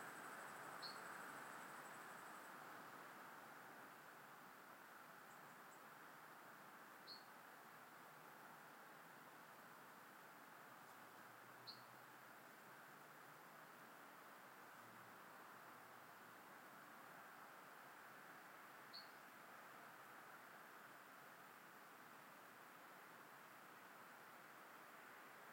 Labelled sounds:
Yellowhammer (Emberiza citrinella)